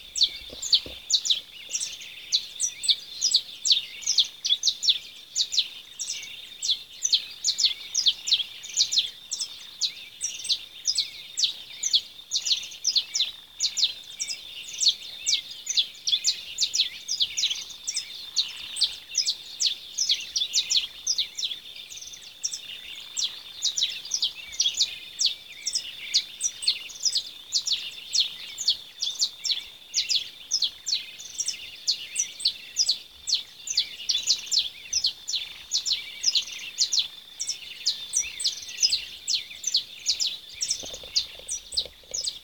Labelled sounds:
Saffron Finch (Sicalis flaveola)
- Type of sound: song
- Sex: male
- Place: Poções, Bahia, Brazil
- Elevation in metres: 850
- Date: 2016-07-19 05:00